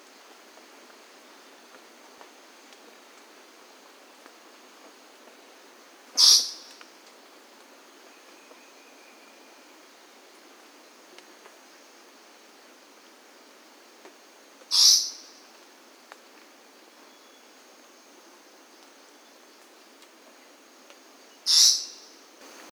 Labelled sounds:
Blue Whistling Thrush (Myophonus caeruleus)
- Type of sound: call